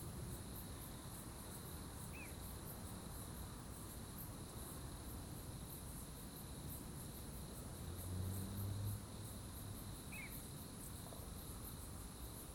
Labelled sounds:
Little Bittern (Ixobrychus minutus)
- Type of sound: nocturnal flight call
- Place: Mouroux, Seine-et-Marne, Île-de-France, France
- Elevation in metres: 140
- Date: 2020-08-20 23:30